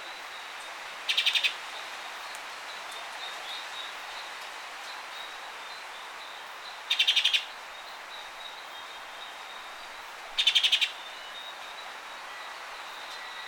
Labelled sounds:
Narrow-billed Tody (Todus angustirostris)
- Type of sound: call
- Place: Cachote, Barahona, Dominican Republic
- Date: 2012-03-20